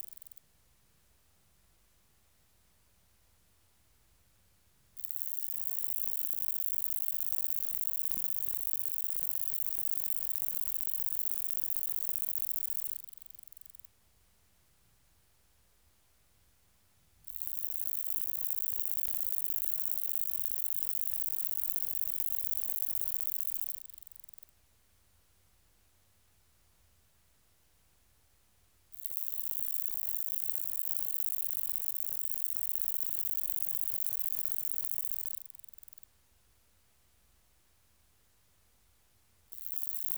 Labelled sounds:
Long-winged Conehead (Conocephalus fuscus)
- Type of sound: calling song